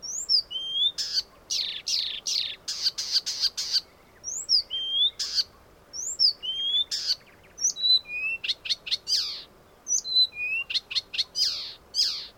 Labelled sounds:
Blyth's Reed Warbler (Acrocephalus dumetorum)
- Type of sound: song